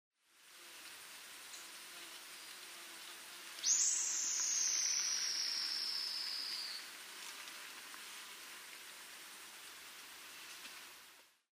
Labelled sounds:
Yellow-bellied Chat-Tyrant (Silvicultrix diadema)
- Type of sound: call
- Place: Chamicero del Perijá Proaves Reserve, Cesar, Colombia
- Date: 2021-11-11 09:30